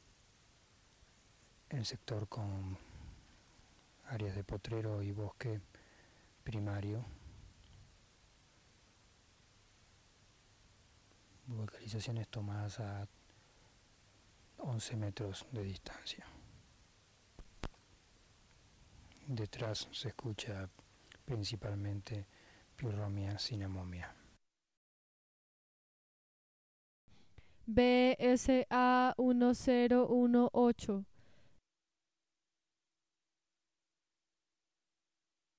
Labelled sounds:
Yellow-vented Woodpecker (Veniliornis dignus)